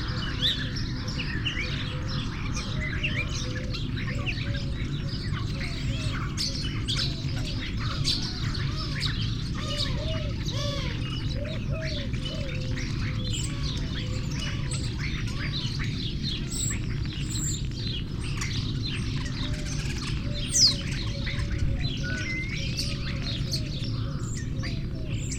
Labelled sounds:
Common Starling (Sturnus vulgaris)